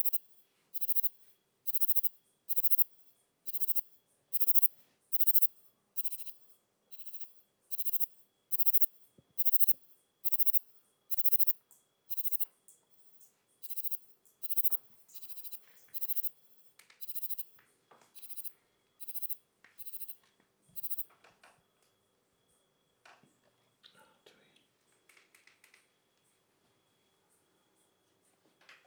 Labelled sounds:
Platycleis intermedia
- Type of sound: calling song